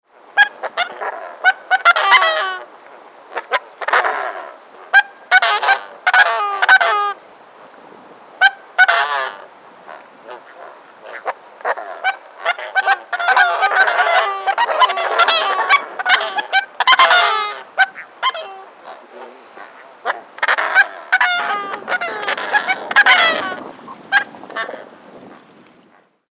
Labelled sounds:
Coscoroba Swan (Coscoroba coscoroba)
- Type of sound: song
- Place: Laguna Santa Maria, Region de Magallanes, Chile
- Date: 2004-01-23